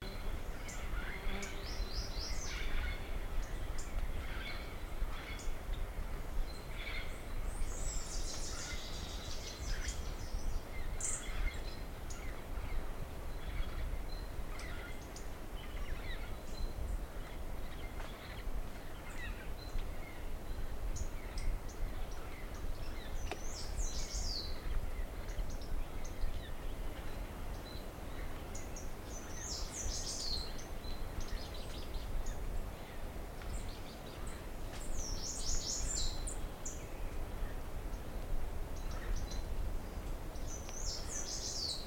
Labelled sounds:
Dusky-headed Brushfinch (Atlapetes fuscoolivaceus)
- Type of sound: call, song
- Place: PNN Cueva de los Guácharos, Acevedo, Huila, Colombia
- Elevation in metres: 1810
- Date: 2001-11-01